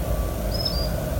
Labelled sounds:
Common Sandpiper (Actitis hypoleucos)
- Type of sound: nocturnal flight call
- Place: Home, Highland Council, Scotland, United Kingdom
- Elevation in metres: 70
- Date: 2020-04-23 01:00